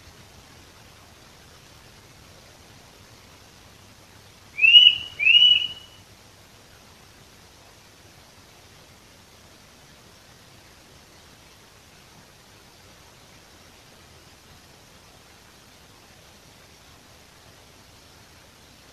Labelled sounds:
Eurasian Nuthatch (Sitta europaea)